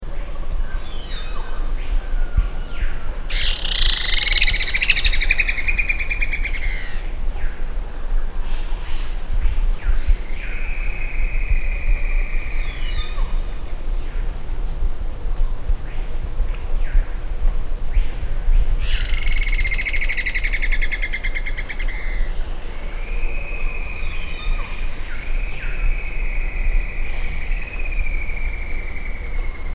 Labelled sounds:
Cinnamon-throated Woodcreeper (Dendrexetastes rufigula)
- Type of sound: song
- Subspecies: moniliger
- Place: Alta Floresta, MT, Brazil
- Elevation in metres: 290
- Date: 2006-04-08 07:40
- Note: 3 birds near a nest site